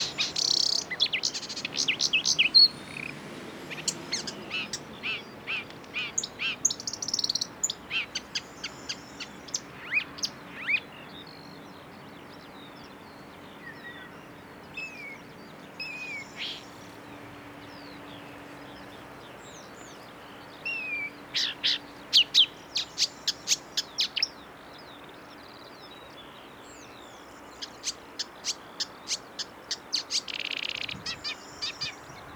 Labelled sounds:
Marsh Warbler (Acrocephalus palustris)
- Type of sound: song
- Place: Leszno, Leszno, Wielkopolskie, Poland
- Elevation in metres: 100
- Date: 2023-05-20 07:30
- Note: City. Few small shrubs and dense vegetation at the edge of car wash adjacent to farmland. No edit